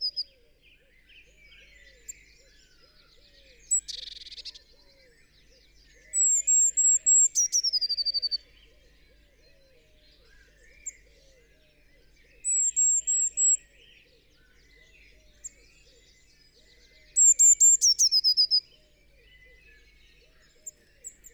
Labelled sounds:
Eurasian Blue Tit (Cyanistes caeruleus)